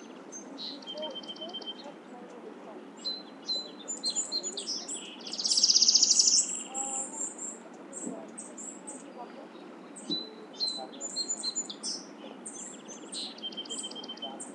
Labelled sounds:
Northern Parula (Setophaga americana)
- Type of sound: song